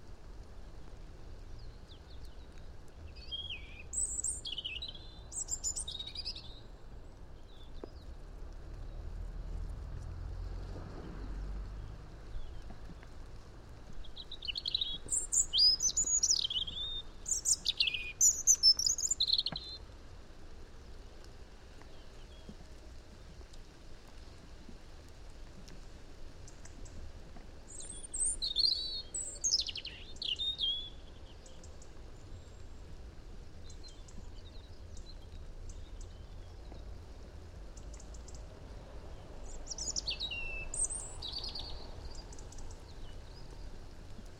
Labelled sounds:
European Robin (Erithacus rubecula)